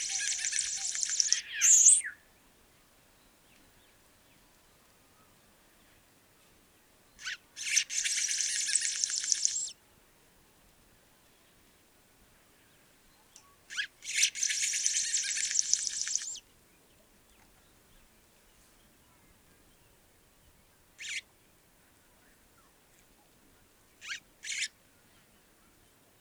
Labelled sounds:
Red-headed Weaver (Anaplectes rubriceps)
- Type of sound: song